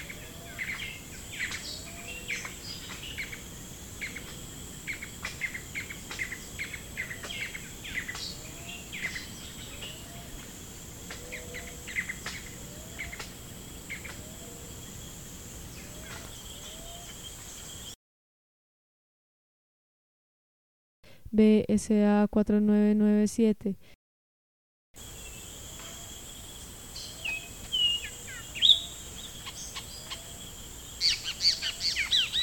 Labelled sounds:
Olivaceous Saltator (Saltator olivascens)